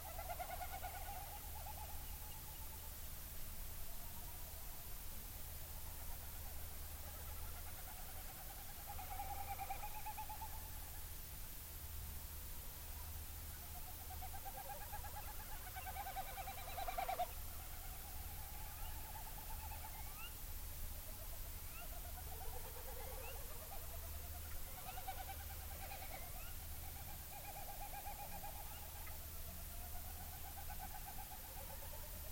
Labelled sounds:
Wilson's Snipe (Gallinago delicata)